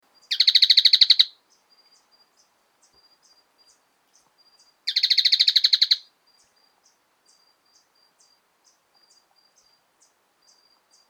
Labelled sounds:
Silvery-fronted Tapaculo (Scytalopus argentifrons)
- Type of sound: call?
- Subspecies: chiriquensis
- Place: Cerro Colorado, Panama
- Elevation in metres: 1500
- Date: 2016-12-25